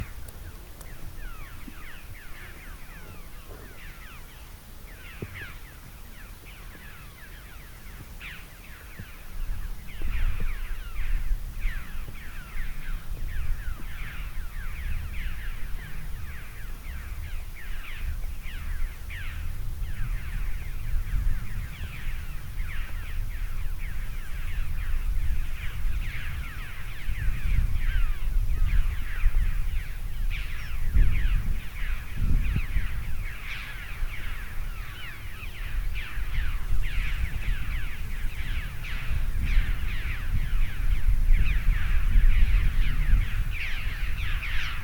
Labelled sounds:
Red-billed Chough (Pyrrhocorax pyrrhocorax)
- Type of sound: call, flight call
- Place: Caramanico Terme, Provincia di Pescara, Abruzzo, Italy
- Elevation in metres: 2100
- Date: 2021-08-20 11:30